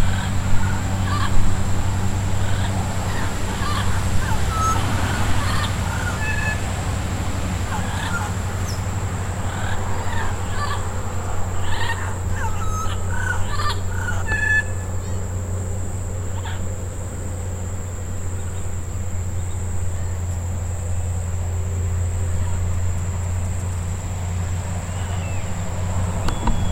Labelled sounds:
Yellow-crowned Amazon (Amazona ochrocephala)
- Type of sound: call